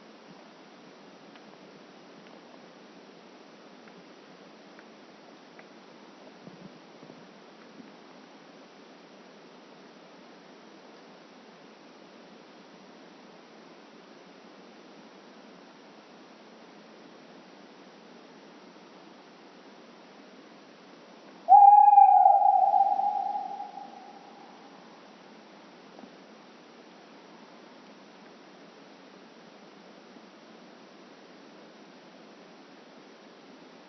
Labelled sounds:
Tawny Owl (Strix aluco)
- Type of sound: song